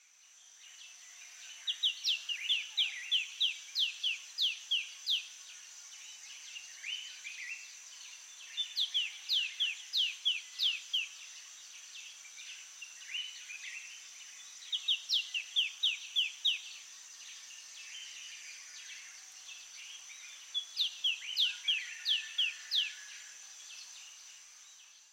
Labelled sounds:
Splendid Sunbird (Cinnyris coccinigastrus)
- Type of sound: song
- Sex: male
- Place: Obala, Centre, Cameroon
- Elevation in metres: 550
- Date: 2014-12-13 06:30
- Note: Singing at dawn; only silhouette seen